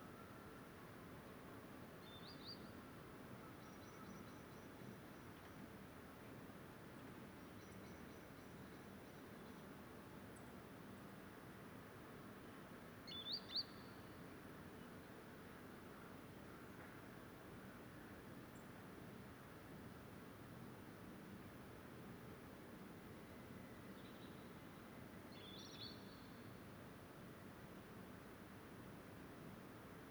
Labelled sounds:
Green Sandpiper (Tringa ochropus)
- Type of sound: nocturnal flight call
- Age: adult
- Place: Hel, Powiat pucki, Pomorskie, Poland
- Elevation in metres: 0
- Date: 2023-04-13 04:00